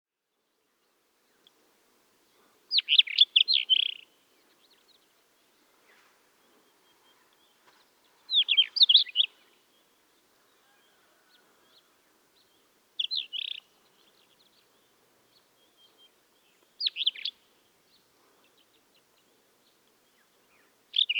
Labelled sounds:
Red-tailed Wheatear (Oenanthe chrysopygia)
- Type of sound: song
- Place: Khar Turan National Park (near Biyārjomand), Shahrud, Semnan, Iran
- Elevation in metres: 1100
- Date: 2017-04-18 06:05
- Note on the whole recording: The recording is amplified 3 db